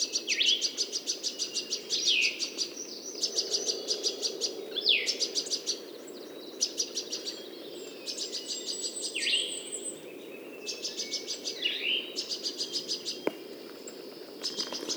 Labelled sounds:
Cassin's Vireo (Vireo cassinii)
- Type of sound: song